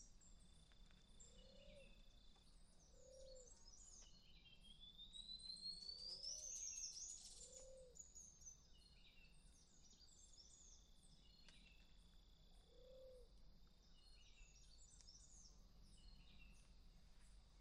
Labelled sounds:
Yungas Warbler (Basileuterus punctipectus)
- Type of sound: song